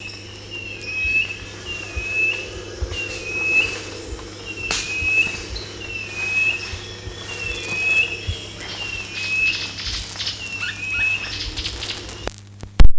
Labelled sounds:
Cinereous Mourner (Laniocera hypopyrra)
- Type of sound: call
- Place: Cocha Cashu Biological Station, Manu National Park, Peru
- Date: 2001-09-06
- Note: long series of calls by one bird (main song type). Habitat: Evergreen lowland forest, Flood plain forest. Ref: CC6A?